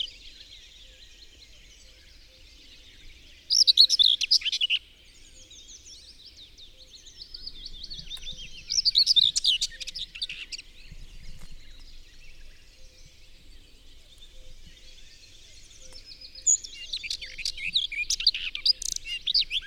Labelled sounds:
Common Whitethroat (Curruca communis)
- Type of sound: song